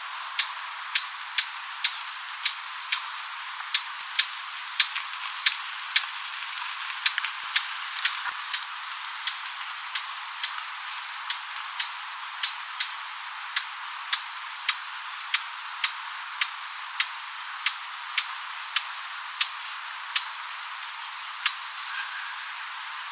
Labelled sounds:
Eurasian Blackcap (Sylvia atricapilla)
- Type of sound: alarm call
- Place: Momas, Pyrénées-Atlantiques, Aquitaine, France
- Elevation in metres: 150
- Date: 2013-08-09 08:00